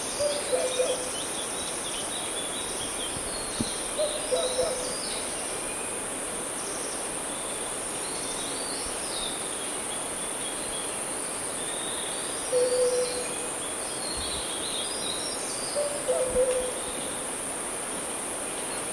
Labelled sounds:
Sunda Cuckoo (Cuculus lepidus)
- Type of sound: song
- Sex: male
- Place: Gede Pangrango National Park, West Java Province, Java, Indonesia
- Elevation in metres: 1700
- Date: 2015-04-19 06:30
- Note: Same bird in XC237111